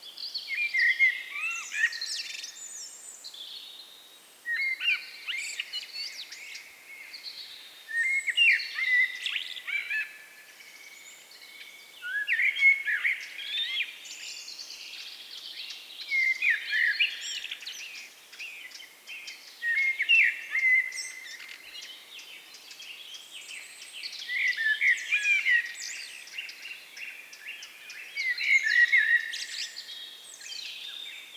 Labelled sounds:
Common Blackbird (Turdus merula)
- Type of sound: song